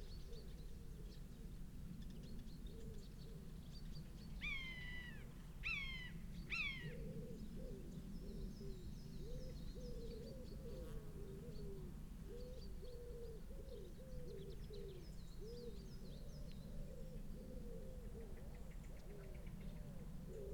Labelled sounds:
Common Buzzard (Buteo buteo)
- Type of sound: call